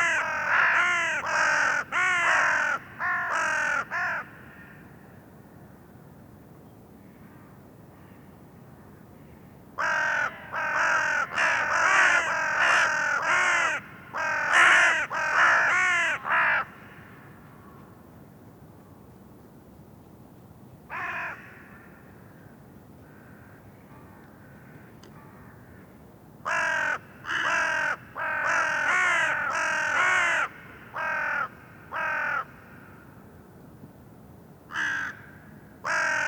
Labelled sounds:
Carrion Crow (Corvus corone)
- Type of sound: call